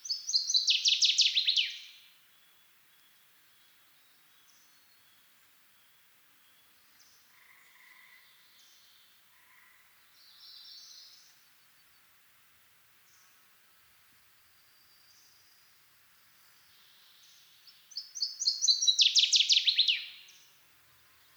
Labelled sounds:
Northern Waterthrush (Parkesia noveboracensis)
- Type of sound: song